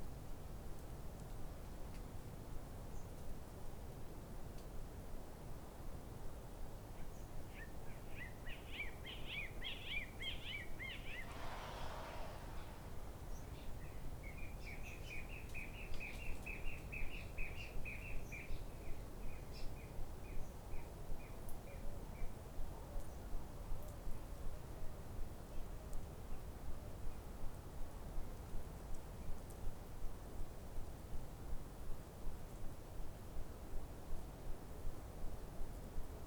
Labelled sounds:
Chatham Snipe (Coenocorypha pusilla)